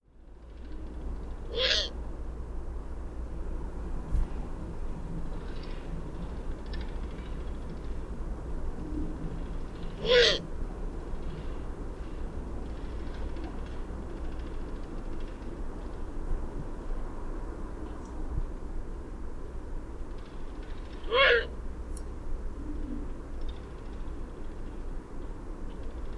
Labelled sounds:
Eurasian Eagle-Owl (Bubo bubo)
- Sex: female
- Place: Jönköping, Jönköpings län, Sweden
- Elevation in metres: 150
- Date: 2016-02-26 18:00